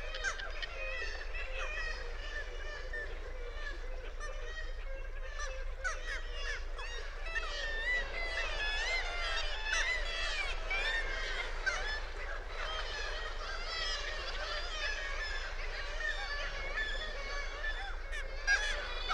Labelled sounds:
Black-legged Kittiwake (Rissa tridactyla)
- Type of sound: call